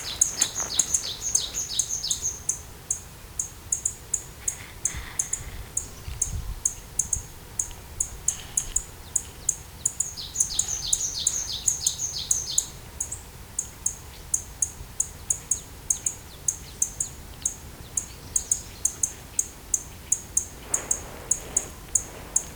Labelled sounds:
Yellow-throated Bunting (Emberiza elegans)
- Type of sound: alarm call